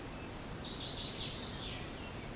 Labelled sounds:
Tree Pipit (Anthus trivialis)
- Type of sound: alarm call, call
- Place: Emsland (near Haselünne), Lower Saxony, Germany
- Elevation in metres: 10
- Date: 2023-06-17 12:33
- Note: Thanks to Frank Pierik for identification